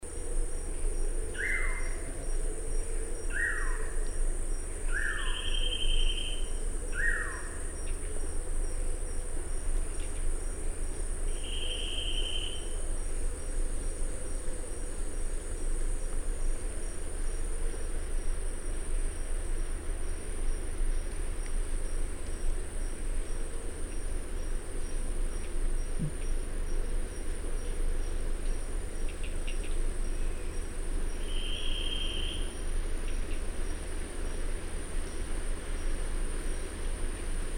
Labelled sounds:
Trilling Gnatwren (Ramphocaenus melanurus)
- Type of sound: song
- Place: Cristalino Jungle Lodge, MT, Brazil
- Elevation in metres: 260
- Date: 2003-11-26 12:09
- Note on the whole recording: terra firme forest - natural and after playback